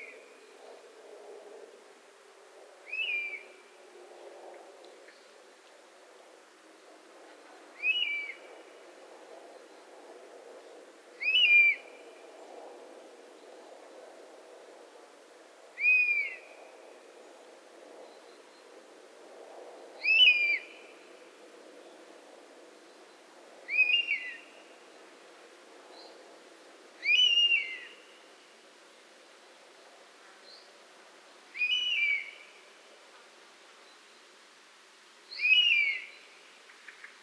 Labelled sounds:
European Honey Buzzard (Pernis apivorus)
- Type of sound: flight call